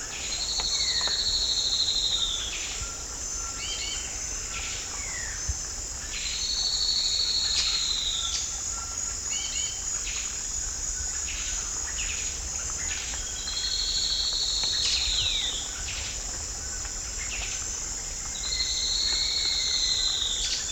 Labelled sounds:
Spot-winged Antbird (Myrmelastes leucostigma)
- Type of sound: song